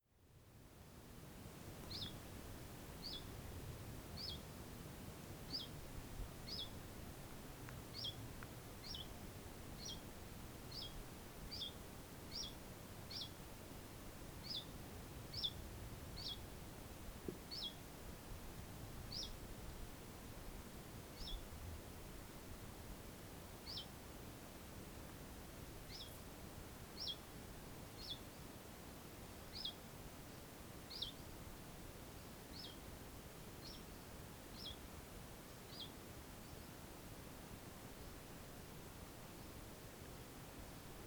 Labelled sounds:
Common Chiffchaff (Phylloscopus collybita)
- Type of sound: call, sweeoo call
- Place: Naturpark Stromberg-Heuchelberg, Baden-Württemberg, Germany
- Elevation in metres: 280
- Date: 2017-09-16 15:30